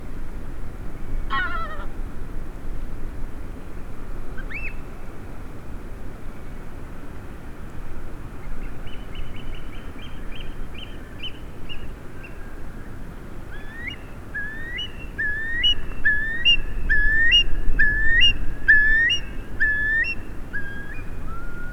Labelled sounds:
Greylag Goose (Anser anser)
- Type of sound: call, flight call
- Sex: female, male
- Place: Dervaig, Argyll and Bute, Scotland, United Kingdom
- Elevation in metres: 0
- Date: 2013-04-18 21:47
- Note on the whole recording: Greylag geese calls ... not filtered ... parabolic ... some birds flying in